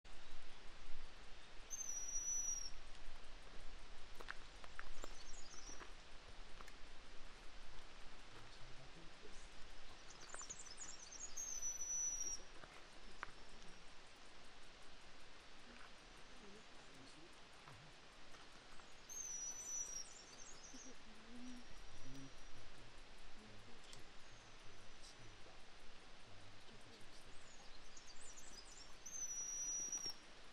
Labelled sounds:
Maroon-belted Chat-Tyrant (Ochthoeca thoracica)
- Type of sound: song
- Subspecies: thoracica
- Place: La Paz: Sacramento, La Paz - Coroico road, Bolivia
- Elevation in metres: 2200
- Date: 2016-09-17 13:30
- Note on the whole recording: Pair fairly low down in dense forest edge undergrowth by a small stream